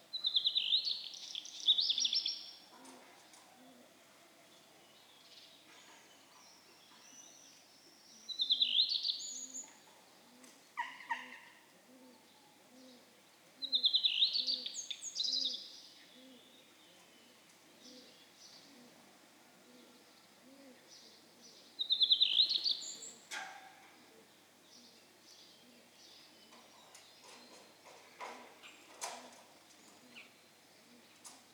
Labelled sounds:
Common Redstart (Phoenicurus phoenicurus)